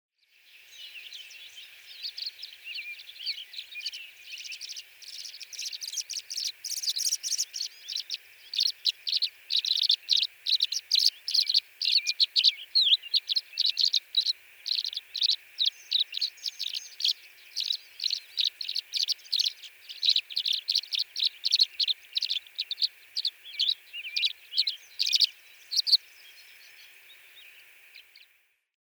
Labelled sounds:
Tree Swallow (Tachycineta bicolor)
- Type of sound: song
- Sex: male
- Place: Laudholm Farms, Wells, Maine, United States
- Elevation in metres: 10
- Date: 2012-05-18 07:04
- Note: singing from post